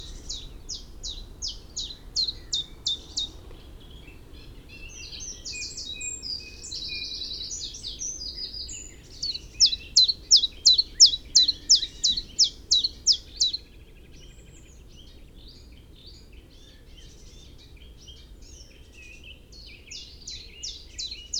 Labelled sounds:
Common Chiffchaff (Phylloscopus collybita)
- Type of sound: song
- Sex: male
- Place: Ryedale District (near Helperthorpe), North Yorkshire, England, United Kingdom
- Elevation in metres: 80
- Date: 2014-04-12 07:54
- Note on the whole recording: Chiffchaff song ... not filtered ... parabolic ... windy